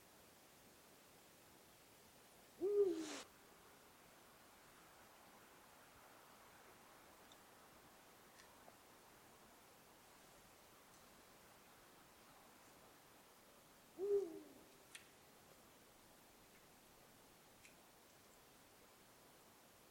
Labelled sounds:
Eurasian Eagle-Owl (Bubo bubo)
- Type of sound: song